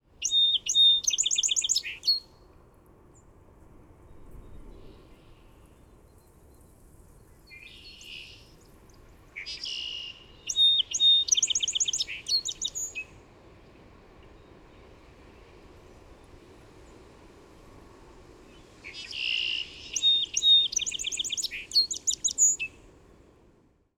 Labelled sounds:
Song Sparrow (Melospiza melodia)
- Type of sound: song
- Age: adult
- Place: Upper Queen's Park Stratford (near Stratford), Perth County, Ontario, Canada
- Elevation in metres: 360
- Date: 2019-04-03 13:00
- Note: Homemade parabolic using EM172s. In open field near wooded area